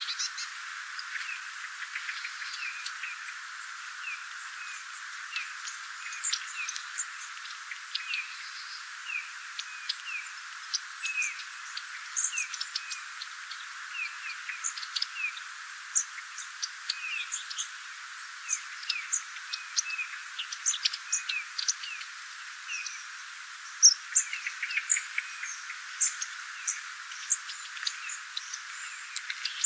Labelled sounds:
Long-tailed Tit (Aegithalos caudatus)
- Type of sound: call
- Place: Augsburg, Lech km 47, 0--km 50, 4, Germany
- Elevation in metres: 500
- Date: 2014-01-16 09:30
- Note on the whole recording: in mixed forest, at path of riverside "Lech"